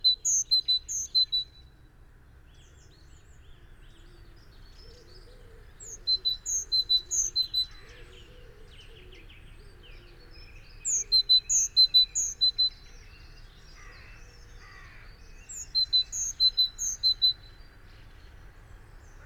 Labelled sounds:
Great Tit (Parus major)
- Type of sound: song
- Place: Ryedale District (near Helperthorpe), North Yorkshire, England, United Kingdom
- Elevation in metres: 80
- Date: 2018-02-22 05:47
- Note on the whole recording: Great tit call ... song ... not filtered ... parabolic ... background noise